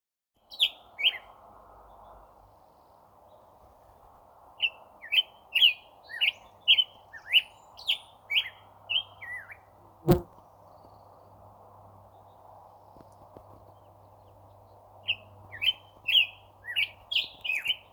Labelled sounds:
Black-headed Grosbeak (Pheucticus melanocephalus)
- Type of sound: song
- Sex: male
- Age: adult
- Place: Camano, Island County, Washington, United States
- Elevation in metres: 40
- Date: 2021-05-08 17:00
- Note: bird perched high in conifers originally and singing, dropped down to approx 20 feet above ground and recorded this song